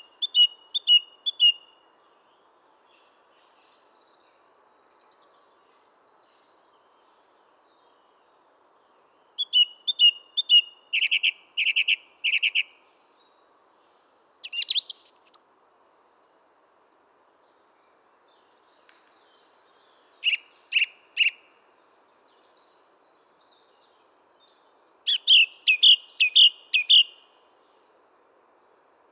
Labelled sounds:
Song Thrush (Turdus philomelos)
- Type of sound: song